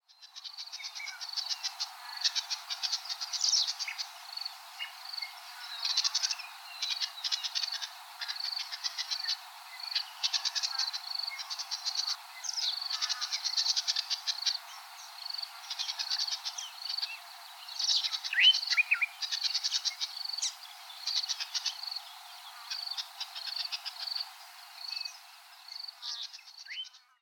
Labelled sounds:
Icterine Warbler (Hippolais icterina)
- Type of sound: call
- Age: adult
- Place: City of Matlosana (near Klerksdorp), Southern DC, North West, South Africa
- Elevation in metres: 1300
- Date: 2022-01-05 16:30
- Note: Calling from overgrown weedy area